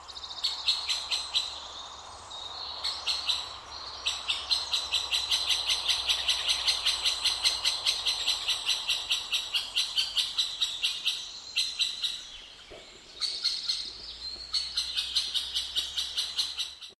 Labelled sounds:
Middle Spotted Woodpecker (Dendrocoptes medius)
- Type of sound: call